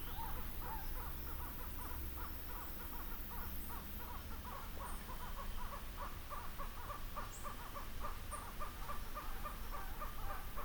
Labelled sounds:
Slaty-tailed Trogon (Trogon massena)
- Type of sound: song